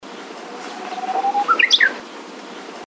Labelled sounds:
Manchurian Bush Warbler (Horornis canturians)
- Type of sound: song
- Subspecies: borealis
- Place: Nantong, Jiangsu, China
- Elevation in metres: 0
- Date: 2014-05-16 06:47
- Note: Probably a different bird to XC186527